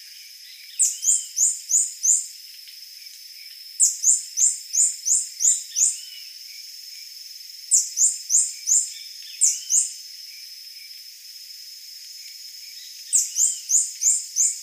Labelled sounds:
White-chinned Sapphire (Chlorestes cyanus)
- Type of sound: song